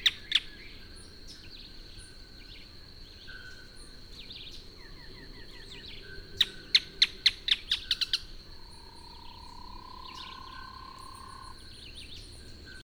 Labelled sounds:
Canebrake Groundcreeper (Clibanornis dendrocolaptoides)
- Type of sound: song